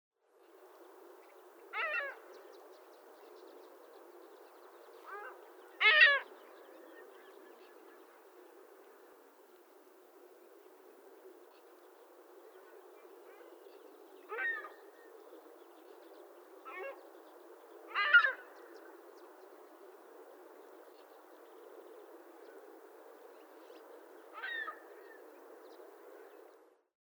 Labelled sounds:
California Gull (Larus californicus)
- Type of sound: call
- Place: Mono Lake, south end, California, United States
- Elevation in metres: 2000
- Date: 2013-05-15 12:11
- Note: Mono Lake is a major breeding area for California Gulls. They are spread out on the lake